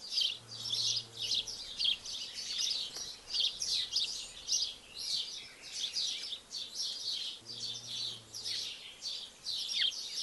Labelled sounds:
House Sparrow (Passer domesticus)